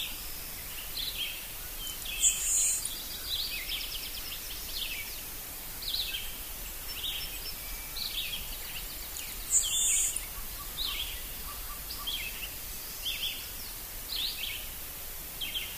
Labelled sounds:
Red-eyed Vireo (Vireo olivaceus)
- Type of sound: song